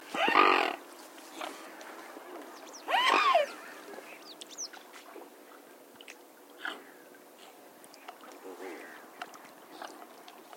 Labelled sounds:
Mute Swan (Cygnus olor)
- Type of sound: call, song
- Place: Chablais de Cudrefin, VD, Switzerland
- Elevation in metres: 420
- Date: 2017-10-20 09:30